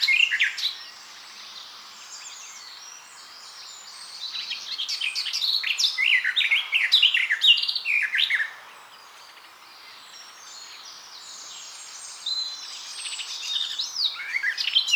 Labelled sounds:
Garden Warbler (Sylvia borin)
- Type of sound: song